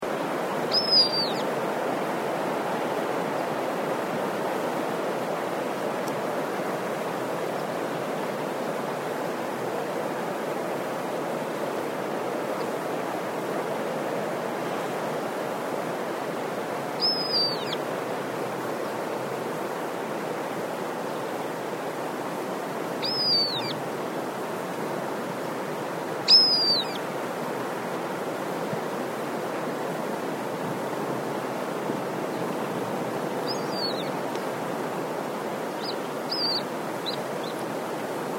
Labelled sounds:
White-rumped Hawk (Parabuteo leucorrhous)
- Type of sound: flight call
- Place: Río Escalera lower camp, Tariquia, Tarija, Bolivia
- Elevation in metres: 2000
- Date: 1992-10-02 11:30
- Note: A bird circling over the forest. River noise